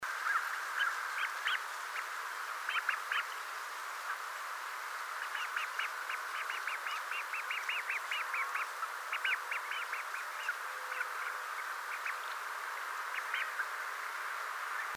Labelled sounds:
Ring-necked Duck (Aythya collaris)
- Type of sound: call
- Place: Northampton (near Southampton), Bucks County, Pennsylvania, United States
- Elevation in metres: 40
- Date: 2014-03-23 13:30
- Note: group of males with a female